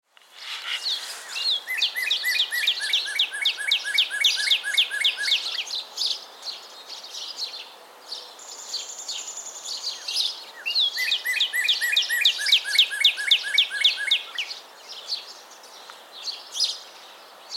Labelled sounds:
Northern Cardinal (Cardinalis cardinalis)
- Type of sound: song
- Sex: female, male
- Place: Powderhorn Park, Minneapolis, Hennepin, Minnesota, United States
- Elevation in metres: 260
- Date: 2013-02-13 08:47
- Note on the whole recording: 3 individuals singing in an urban residential neighborhood. The focal bird is a male just above and to the right of me. There's another male singing in the background (across the street). There's also a female that appears to be associating with the first bird that can sometimes be heard singing slightly to the left of me. The focal bird gives a couple tik tik tik churrr calls between a couple of the songs (one at approx 0:30.5, another at 1:37). Recorded with internal microphone of Olympus LS-10S. Filtered low frequencies slightly for urban traffic noise, etc